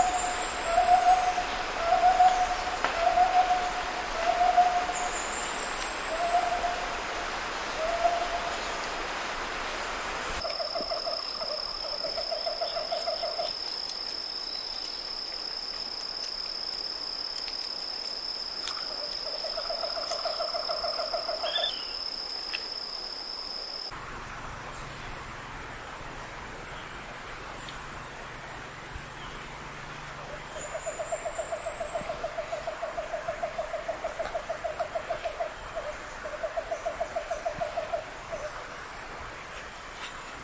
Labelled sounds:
Brown-throated Barbet (Psilopogon corvinus)
- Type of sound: song